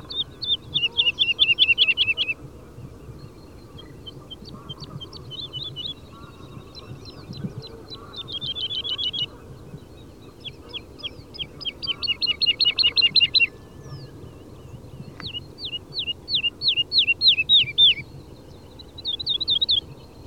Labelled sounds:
Woodlark (Lullula arborea)
- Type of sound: song